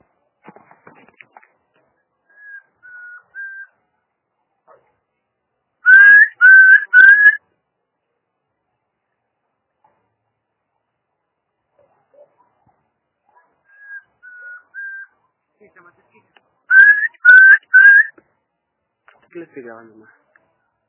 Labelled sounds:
Chestnut-crowned Antpitta (Grallaria ruficapilla)
- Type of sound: call
- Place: Chía, Cundinamarca, Colombia
- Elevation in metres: 2700
- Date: 2015-08-02 09:14